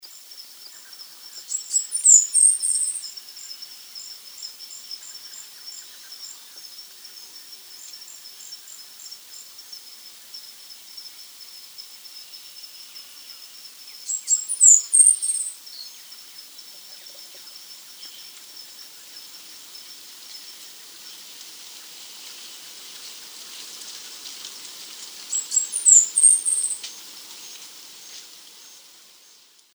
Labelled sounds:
Sao Francisco Sparrow (Arremon franciscanus)
- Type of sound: song
- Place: Cavernas do Peruaçu National Park, Brazil
- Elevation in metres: 750
- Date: 1999-12-21 08:35
- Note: Caatinga